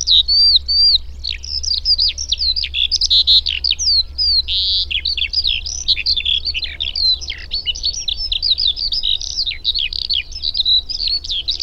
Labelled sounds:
Eurasian Skylark (Alauda arvensis)
- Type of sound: song